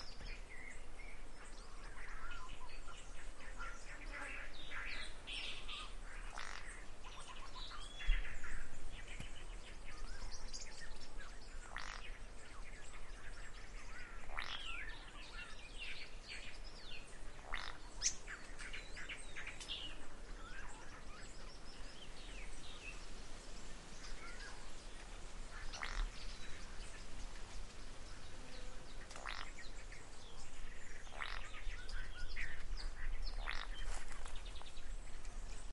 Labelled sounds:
Croaking Ground Dove (Columbina cruziana)
- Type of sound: song